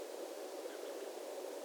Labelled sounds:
Ring Ouzel (Turdus torquatus)
- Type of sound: nocturnal flight call
- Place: Avignon, Vaucluse, Provence-Alpes-Côte d'Azur, France
- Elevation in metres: 20
- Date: 2020-04-16 05:00
- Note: Thanks to F. Cazaban for the confirmation